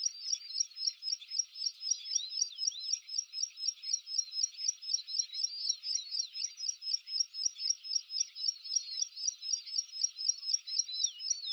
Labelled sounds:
Plain Prinia (Prinia inornata)
- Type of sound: song